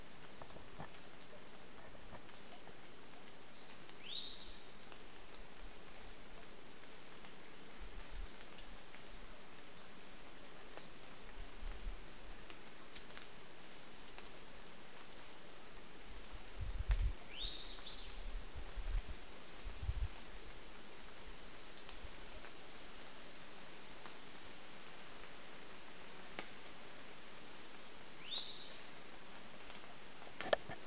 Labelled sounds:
Swainson's Warbler (Limnothlypis swainsonii)
- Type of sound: song
- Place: Schoolhouse Gap Trail (0.15miles from the trailhead), Great Smoky Mountains NP, Tennessee, United States
- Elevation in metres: 480
- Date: 2018-07-20 09:00
- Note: Need ID help with song at ~3, 16, and 27 secs. The one at 16 includes a final element that is absent in the other two. Pretty sure what it is but I thought I'd poll the experts here. Thanks